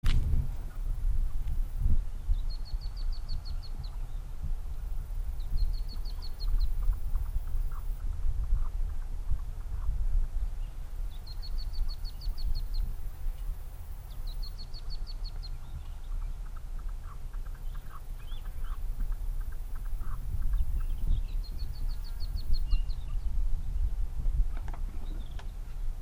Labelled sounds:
Red-legged Partridge (Alectoris rufa)
- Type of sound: call
- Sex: female
- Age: juvenile
- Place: bollullos par del condado, huelva, andalucía, Spain
- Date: 2014-05-24
- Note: Hen with chics. Principally vineyards and plantations of olive trees, mixed with another plantations. Hembra con polluelos. Principalmente olivos y vides, mezclados con algo de cultivos de cereal